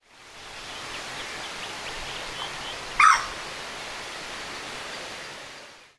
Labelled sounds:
Common Moorhen (Gallinula chloropus)
- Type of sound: call
- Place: Marjal dels Moros (Sagunt), Valencia, Comunidad Valenciana, Spain
- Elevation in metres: 0
- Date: 2020-06-18 10:16
- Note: Grabado desde la orilla de una laguna, con márgenes de carrizo y arbolado de ribera